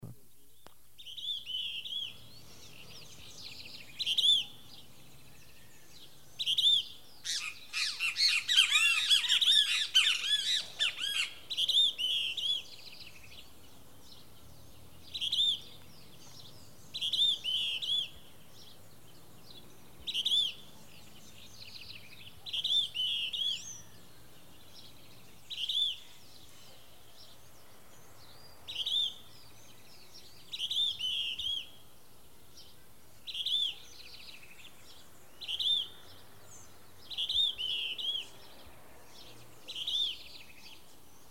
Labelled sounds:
Yellow-bellied Elaenia (Elaenia flavogaster)
- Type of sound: dawn song
- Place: Ubatuba, Sao Paulo state, Brazil
- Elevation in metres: 10
- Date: 2006-11-11 06:00
- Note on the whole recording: Natural dawn song perched in tree about 4m up on hotel grounds in town. Sun not yet risen